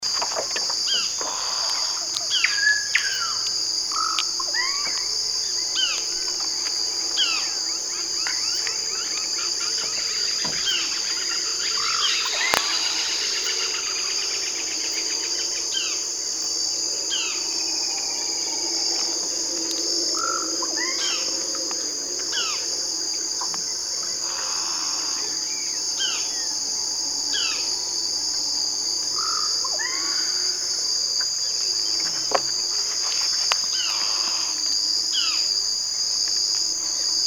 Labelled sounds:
White-lored Spinetail (Synallaxis albilora)
- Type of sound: call
- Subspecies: simoni
- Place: Rio Araguaia. Caseara, Brazil
- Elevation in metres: 180
- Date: 2002-01-26 15:43